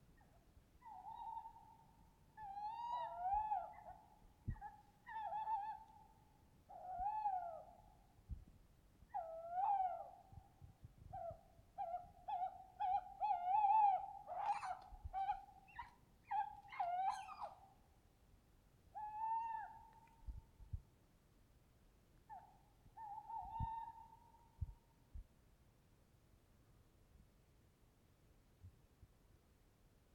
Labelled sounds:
Tawny Owl (Strix aluco)
- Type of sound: song